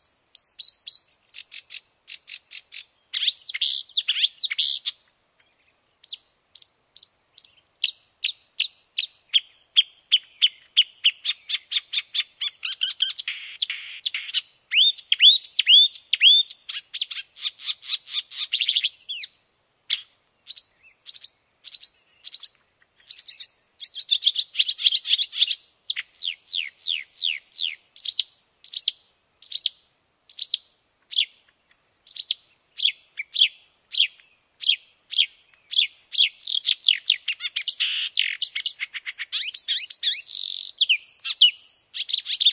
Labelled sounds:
Marsh Warbler (Acrocephalus palustris)